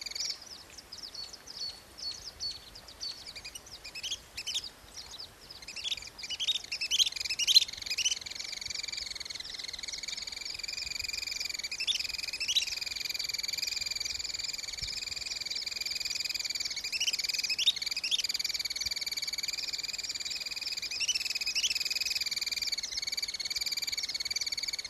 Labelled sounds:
Mouse-colored Thistletail (Asthenes griseomurina)
- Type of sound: call